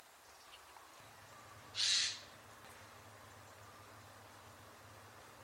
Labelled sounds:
Eurasian Jay (Garrulus glandarius)
- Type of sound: call
- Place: Briteiros (Santo Estêvão), Guimarães, Braga, Portugal
- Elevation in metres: 130
- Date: 2022-11-01 11:38